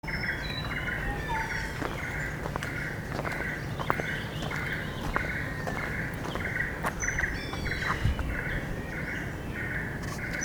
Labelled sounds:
Black Bulbul (Hypsipetes leucocephalus)
- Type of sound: call
- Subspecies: concolor
- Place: Lăk, Đắk Lắk, Vietnam
- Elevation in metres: 500
- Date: 2015-12-27 08:00